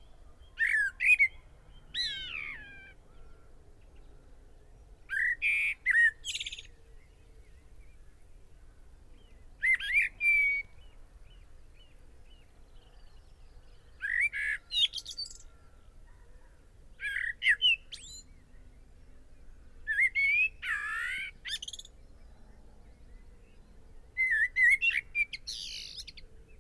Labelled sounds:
Common Blackbird (Turdus merula)
- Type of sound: song